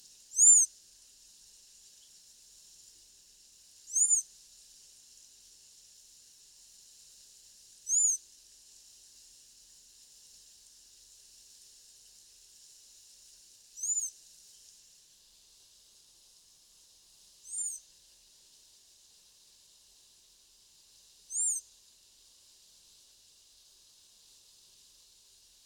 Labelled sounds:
Yellow-winged Tanager (Thraupis abbas)
- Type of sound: call
- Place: Аројо Секо, Xico, Veracruz, Mexico
- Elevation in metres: 1400
- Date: 2021-01-18 08:30